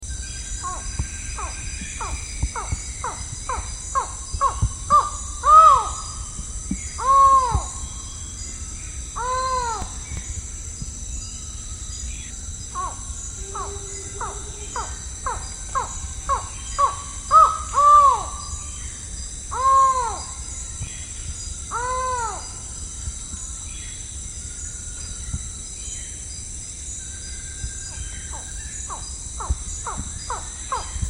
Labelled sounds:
Collared Forest Falcon (Micrastur semitorquatus)
- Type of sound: call
- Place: Pipeline Road, Colon, Panama
- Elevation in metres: 150
- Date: 2007-07-26 6:00